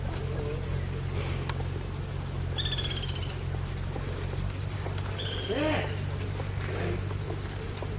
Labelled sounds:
White-naped Woodpecker (Chrysocolaptes festivus)
- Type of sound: call, flight call
- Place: Murbad, Thane, Maharashtra, India
- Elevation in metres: 70
- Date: 2013-07-07 11:00